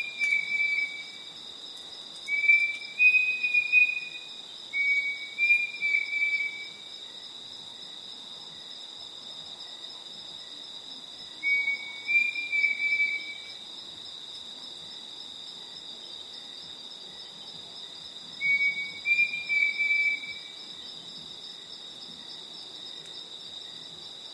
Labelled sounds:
Pavonine Cuckoo (Dromococcyx pavoninus)
- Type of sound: song